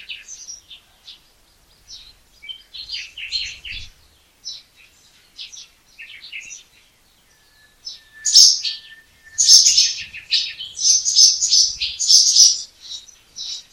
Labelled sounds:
Barn Swallow (Hirundo rustica)